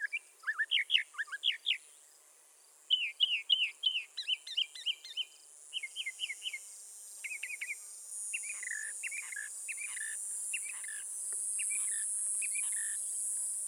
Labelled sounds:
Northern Mockingbird (Mimus polyglottos)
- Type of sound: song